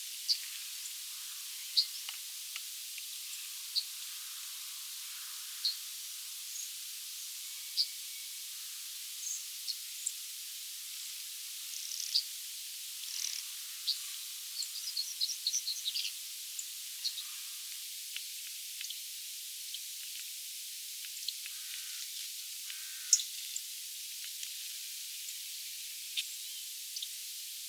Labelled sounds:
Yellowhammer (Emberiza citrinella)
- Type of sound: call, flight call
- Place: Lachaussée, Meuse, Grand Est, France
- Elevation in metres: 220
- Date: 2017-02-18 09:30